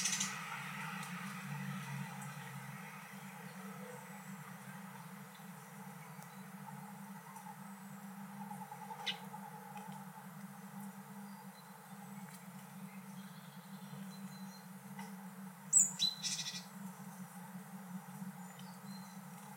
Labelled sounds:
Great Tit (Parus major)
- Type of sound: alarm call